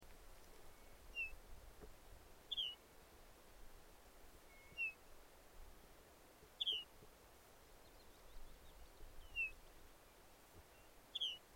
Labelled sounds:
Lapland Longspur (Calcarius lapponicus)
- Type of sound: alarm call
- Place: Ammarnas, Swedish Lapland, Sweden
- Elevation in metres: 879
- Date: 2009-06-17 14:16
- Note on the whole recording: male. Song audible in background, but faint